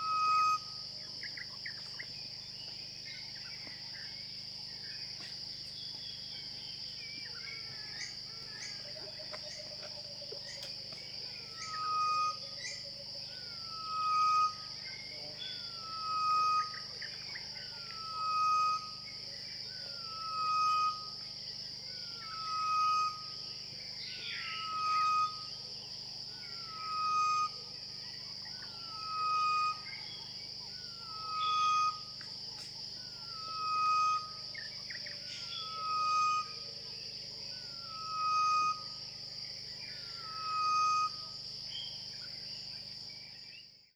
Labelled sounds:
Grey-headed Bushshrike (Malaconotus blanchoti)